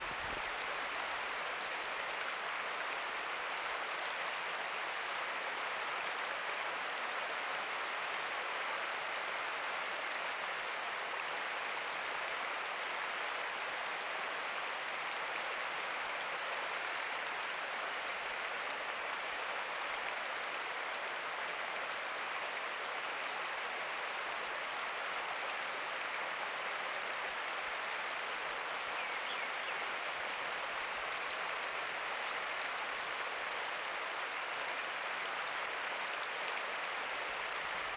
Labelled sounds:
American Dipper (Cinclus mexicanus)
- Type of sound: call
- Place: Little Belt Mountains, Dry Wolf Creek area, Judith Basin County, Montana, United States
- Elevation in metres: 1700
- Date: 2017-04-01 13:49